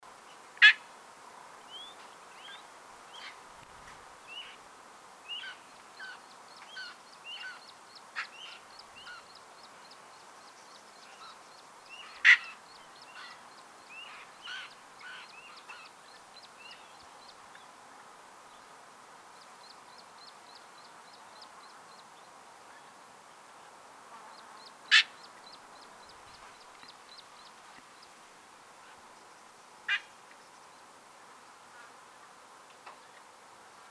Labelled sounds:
Southern Black Korhaan (Afrotis afra)
- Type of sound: call
- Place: West Coast National Park, Western Cape, South Africa
- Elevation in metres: 3
- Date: 2019-10-20 16:31